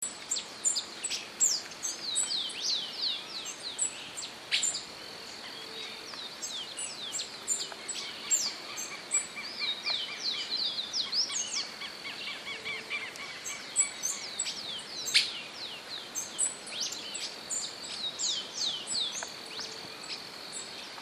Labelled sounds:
Grey-throated Warbling Finch (Microspingus cabanisi)
- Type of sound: song
- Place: Papanduva, Santa Catarina, Brazil
- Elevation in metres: 800
- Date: 2012-10-27 09:30